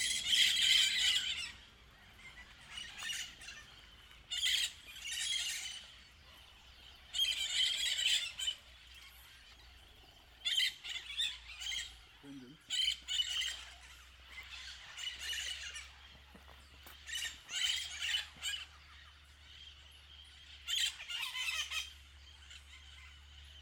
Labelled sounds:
Finsch's Parakeet (Psittacara finschi)
- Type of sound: call